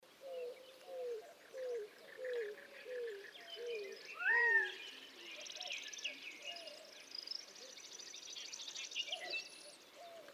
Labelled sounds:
Greater Roadrunner (Geococcyx californianus)
- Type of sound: song
- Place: Portal, Arizona, United States
- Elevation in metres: 1400
- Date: 2016-04-27 06:34